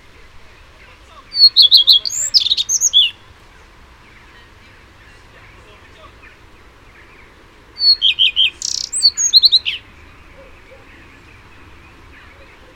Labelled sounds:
Common Redstart (Phoenicurus phoenicurus)
- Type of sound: song